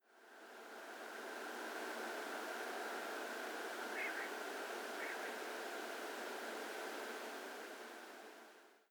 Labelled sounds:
Common Quail (Coturnix coturnix)
- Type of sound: flight call
- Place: Tychy Hetmańska (near Tychy), Tychy, śląskie, Poland
- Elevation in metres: 260
- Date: 2019-06-05 01:07